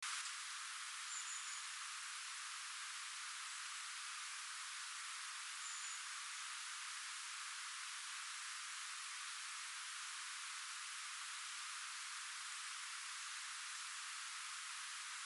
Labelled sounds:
Long-tailed Tit (Aegithalos caudatus)
- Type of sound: alarm call, call
- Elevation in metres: 500
- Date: 2016-10-27 13:30